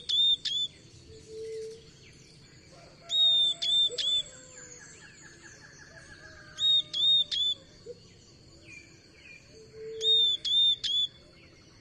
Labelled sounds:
Southern Beardless Tyrannulet (Camptostoma obsoletum)
- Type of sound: song